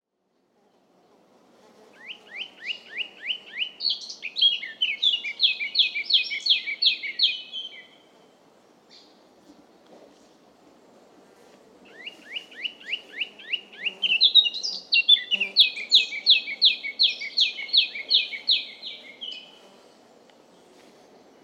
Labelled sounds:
Eurasian Blackcap (Sylvia atricapilla)
- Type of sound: song
- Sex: male
- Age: adult
- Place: Enseada de Espiñeiro, Arousa, Pontevedra, Galicia, Spain
- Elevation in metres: 0
- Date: 2023-07-25 10:30
- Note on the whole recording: Some phrases begin like melodious warbler